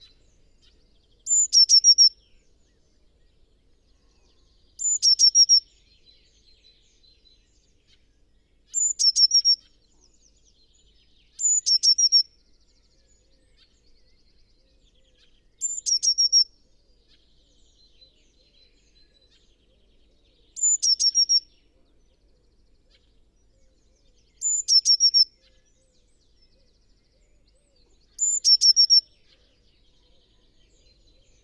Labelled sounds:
Eurasian Blue Tit (Cyanistes caeruleus)
- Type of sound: call